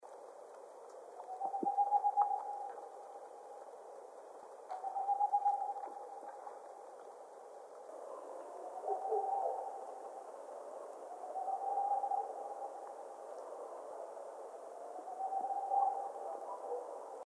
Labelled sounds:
Boreal Owl (Aegolius funereus)
- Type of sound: song
- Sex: male
- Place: Rogów, gm. Stepnica, West Pomeranian Voivodeship, Poland
- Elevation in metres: 20
- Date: 2018-04-19 23:00